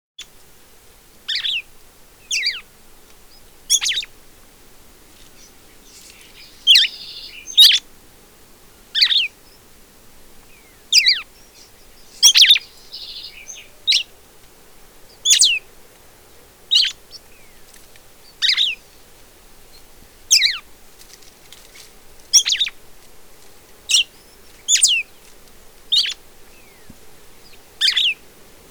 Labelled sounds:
Red-cowled Cardinal (Paroaria dominicana)
- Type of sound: call, duet, song
- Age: adult
- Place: Campo Formoso, Bahia, Brazil
- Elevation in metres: 1000
- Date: 2021-03-28 09:30